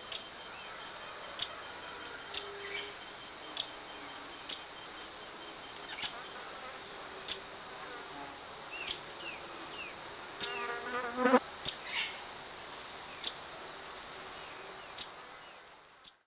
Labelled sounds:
Blackburnian Warbler (Setophaga fusca)
- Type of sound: call